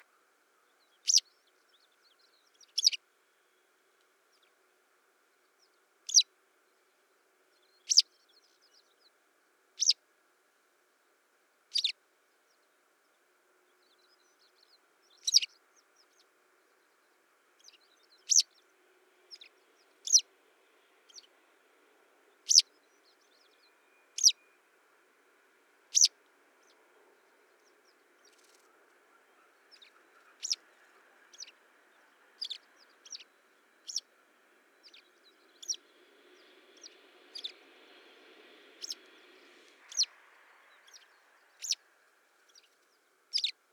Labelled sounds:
Citrine Wagtail (Motacilla citreola)
- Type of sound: call, various calls
- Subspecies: citreola
- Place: Slyudyansky District, Irkutskaya oblast', Russian Federation
- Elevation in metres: 460
- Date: 2019-06-19 06:00